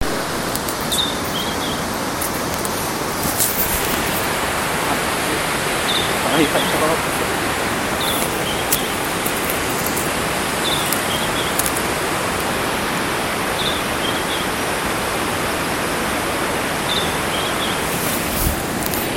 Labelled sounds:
Himalayan Bluetail (Tarsiger rufilatus)
- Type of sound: song
- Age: adult
- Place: Lidwas, Srinagar, Kashmir, India
- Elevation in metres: 3300
- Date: 2016-06-02 05:09
- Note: Calling from top of a dried juniper tree